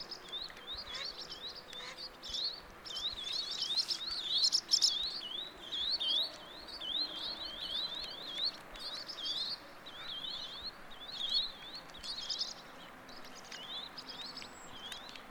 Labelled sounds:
Barn Swallow (Hirundo rustica)
- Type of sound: call